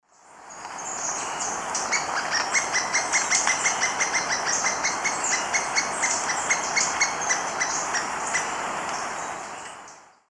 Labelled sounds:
Plumbeous-crowned Tyrannulet (Phyllomyias plumbeiceps)
- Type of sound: call
- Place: Napo: Volcán Sumaco, Ecuador
- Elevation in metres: 1700